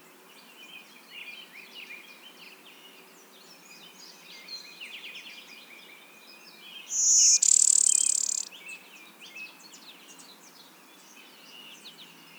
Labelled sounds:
Blue-winged Warbler (Vermivora cyanoptera)
- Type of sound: song